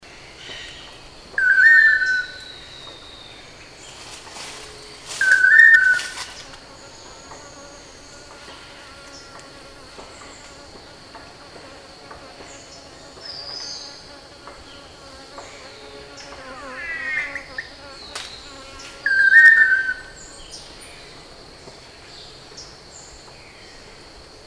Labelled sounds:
Long-tailed Manakin (Chiroxiphia linearis)
- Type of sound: call, song
- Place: Finca Patracinio, Retalhuleu, Guatemala
- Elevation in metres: 750
- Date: 2013-03-05 10:00
- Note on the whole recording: Two birds on a lek in primary forest